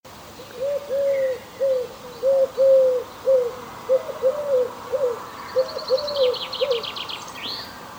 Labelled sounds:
Eurasian Collared Dove (Streptopelia decaocto)
- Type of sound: song
- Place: Montardon, Pyrénées-Atlantiques, Aquitaine, France
- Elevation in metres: 200
- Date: 2012-07-01 10:00